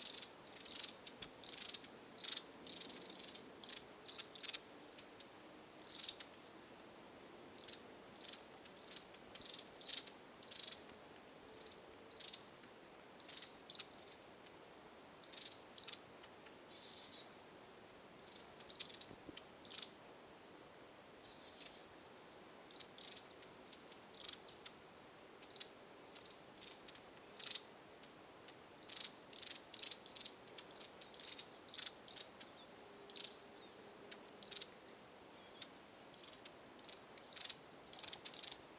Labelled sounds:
Long-tailed Tit (Aegithalos caudatus)
- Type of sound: call